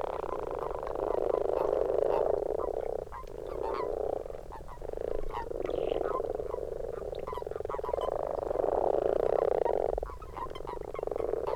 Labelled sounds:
Common Frog (Rana temporaria)
- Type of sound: advertisement call